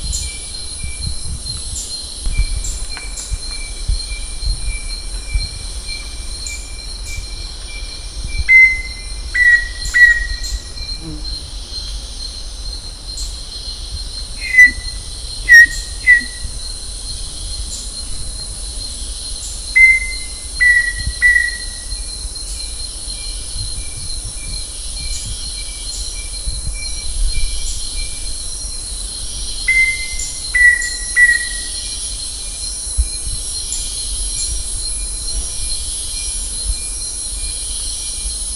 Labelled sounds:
Black-faced Antthrush (Formicarius analis)
- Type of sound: song